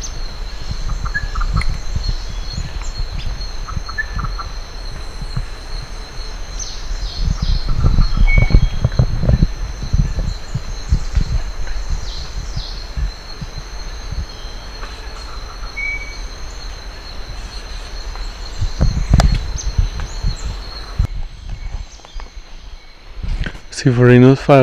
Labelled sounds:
Song Wren (Cyphorhinus phaeocephalus)
- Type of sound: song